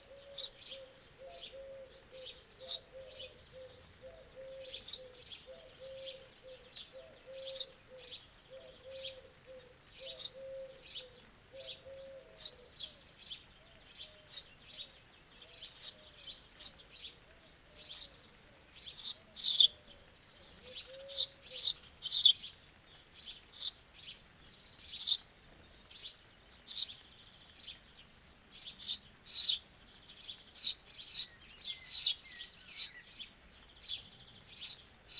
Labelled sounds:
Eurasian Tree Sparrow (Passer montanus)